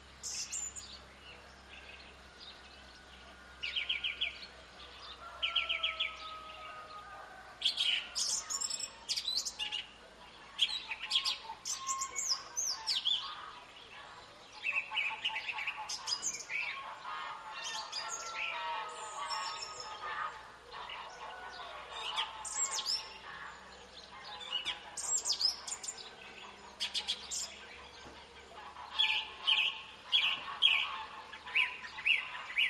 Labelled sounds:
Song Thrush (Turdus philomelos)
- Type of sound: song